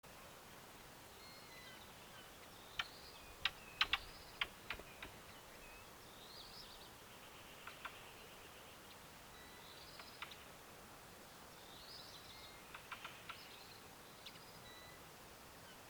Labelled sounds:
Ring Ouzel (Turdus torquatus)
- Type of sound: alarm call
- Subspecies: amicorum
- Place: Lerik, Ardabil Province, Azerbaijan
- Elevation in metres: 2200
- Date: 2019-04-07 19:00